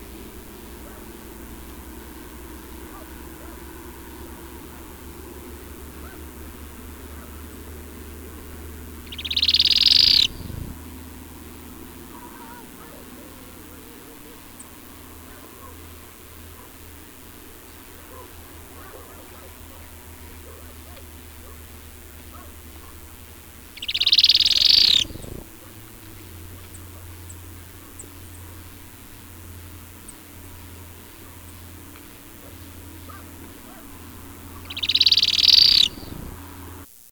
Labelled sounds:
Streak-backed Canastero (Asthenes wyatti)
- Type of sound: song